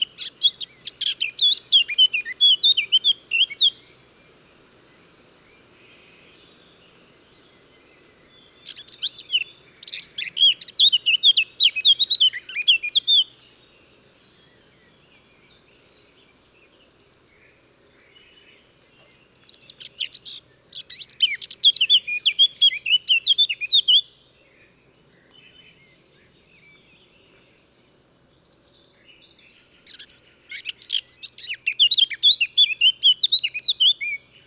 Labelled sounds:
Eurasian Blackcap (Sylvia atricapilla)
- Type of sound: song